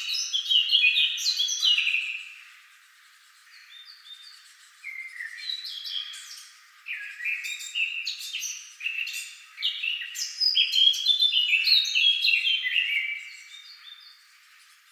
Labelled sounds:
Eurasian Blackcap (Sylvia atricapilla)
- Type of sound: song